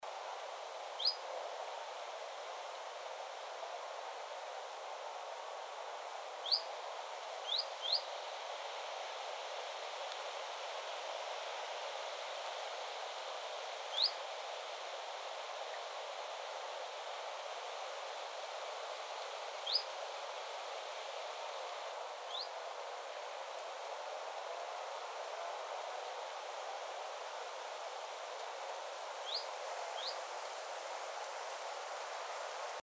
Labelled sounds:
Common Chiffchaff (Phylloscopus collybita)
- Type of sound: call
- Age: adult
- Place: Paardenwei, Groenlanden, Ooij, Ubbergen, Gelderland, Netherlands
- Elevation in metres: 20
- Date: 2020-11-16 12:00